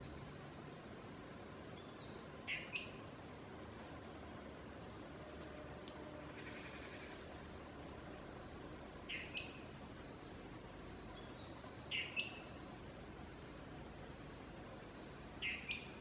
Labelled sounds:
Dwarf Tyrant-Manakin (Tyranneutes stolzmanni)
- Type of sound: song
- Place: Serranía de los Churumbelos Auka-Wasi, Sendero Fin del Mundo Mocoa, Putumayo, Colombia
- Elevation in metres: 1000
- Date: 2017-02-24 08:30